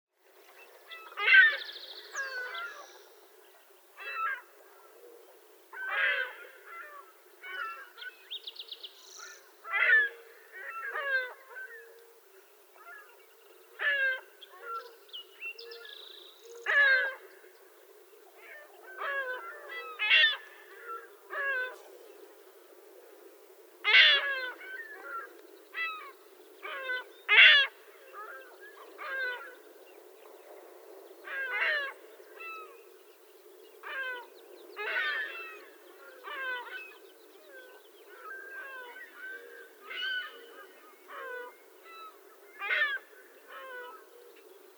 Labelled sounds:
California Gull (Larus californicus)
- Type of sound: call
- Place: Mono Lake, south end, California, United States
- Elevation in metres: 2000
- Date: 2013-05-15 11:12
- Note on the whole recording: Mono Lake is a major breeding area for California Gulls. They are spread out on the lake